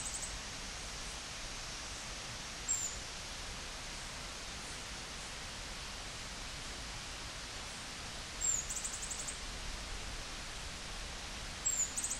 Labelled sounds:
Olive Finch (Arremon castaneiceps)
- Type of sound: song